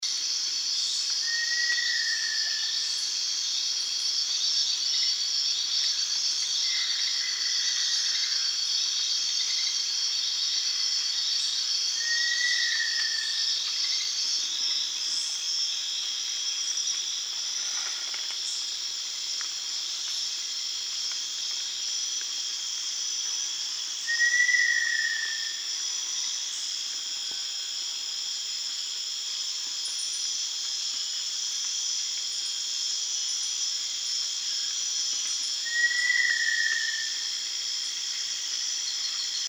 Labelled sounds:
Little Tinamou (Crypturellus soui)
- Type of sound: song
- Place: Reserva Extrativista Alto Juruá. Pedra Pintada, Brazil
- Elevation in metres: 240
- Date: 1999-09-15 17:50
- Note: várzea forest - already dark